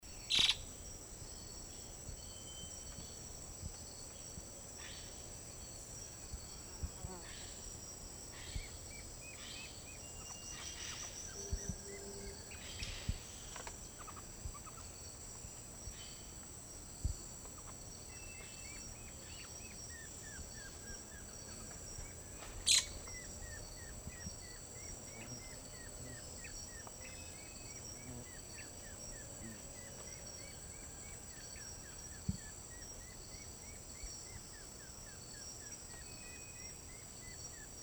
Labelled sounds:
Stub-tailed Antbird (Sipia berlepschi)
- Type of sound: call
- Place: 30km SE San Lorenzo, Esmeraldas, Ecuador
- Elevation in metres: 120
- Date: 1997-07-24 07:00
- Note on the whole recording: Natural rattle call and quiet vocalizations from pair in understoryof selectively-logged tropical forest. Collected female of this pair (LSUMZ)